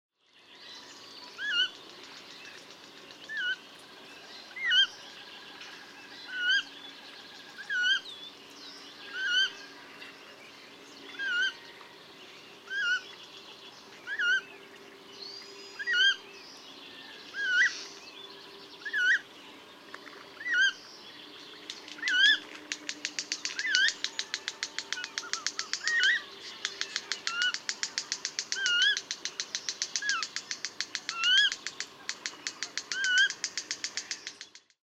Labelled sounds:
Red-gartered Coot (Fulica armillata)
- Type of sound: call
- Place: Laguna de Santa Elena, Quillón, Chile
- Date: 2018-12-06 07:00